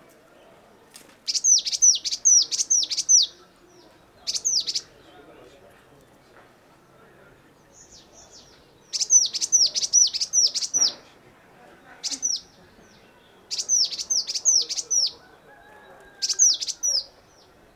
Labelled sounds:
African Blue Tit (Cyanistes teneriffae)
- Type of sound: song